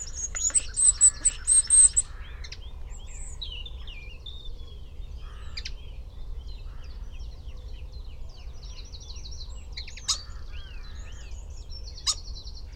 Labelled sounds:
Common Starling (Sturnus vulgaris)
- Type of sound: song